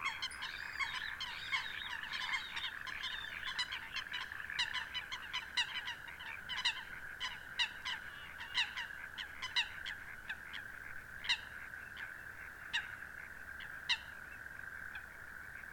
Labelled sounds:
Eurasian Coot (Fulica atra)
- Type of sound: call